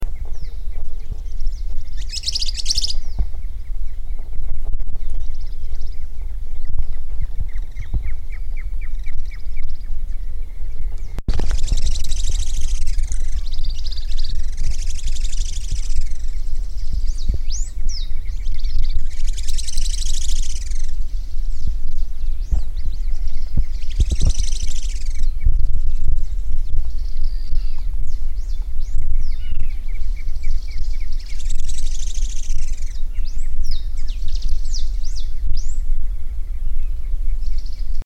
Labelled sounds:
Sharp-billed Canastero (Asthenes pyrrholeuca)
- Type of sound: song
- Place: 7 kms E of Cafayate, Salta, Argentina
- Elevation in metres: 7
- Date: 2004-11-23 6:00
- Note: Several heard